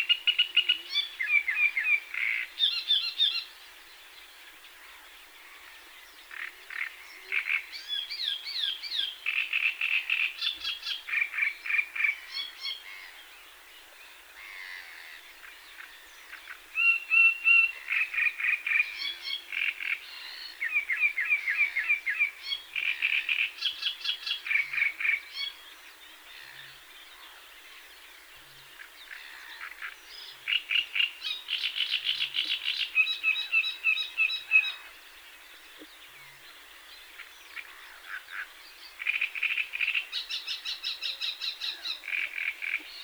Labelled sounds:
Great Reed Warbler (Acrocephalus arundinaceus)
- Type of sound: song